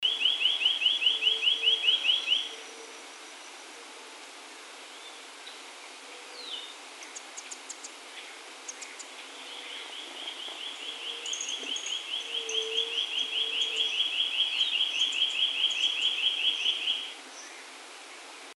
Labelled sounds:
Grey-chested Greenlet (Hylophilus semicinereus)
- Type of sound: song
- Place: Ilha de Barreira Branca e arredores, rio Araguaia, Aragominas, Tocantins, Brazil
- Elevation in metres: 140
- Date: 2014-08-16 08:00